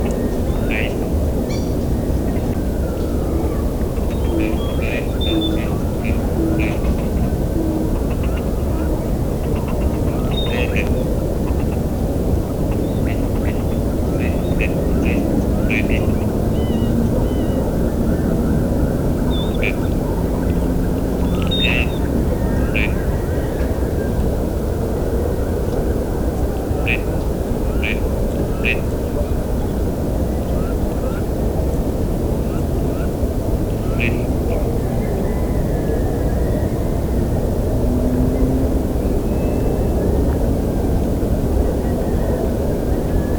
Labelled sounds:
Gadwall (Mareca strepera)
- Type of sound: call
- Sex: male
- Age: adult
- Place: Mexico City, Federal District, laguna de San Gregorio Atpulco, Mexico
- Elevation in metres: 2200
- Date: 2020-12-14 07:00